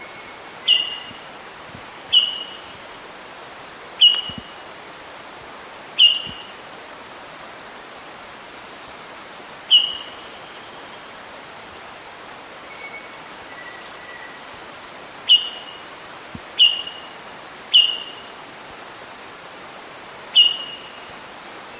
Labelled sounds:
White-breasted Wood Wren (Henicorhina leucosticta)
- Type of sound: call
- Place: Estación Biológica UCA. Jinotega, Nicaragua
- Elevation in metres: 1200
- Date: 2015-11-23 07:30